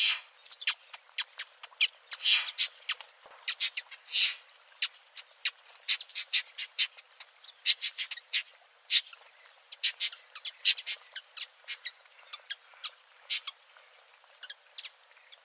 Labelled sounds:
Black-headed Weaver (Ploceus melanocephalus)